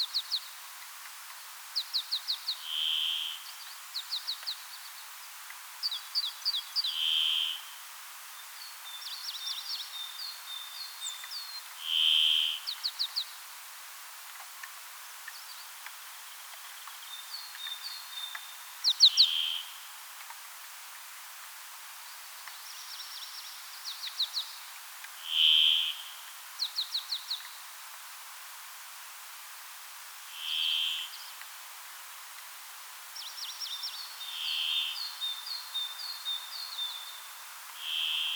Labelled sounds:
Brambling (Fringilla montifringilla)
- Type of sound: call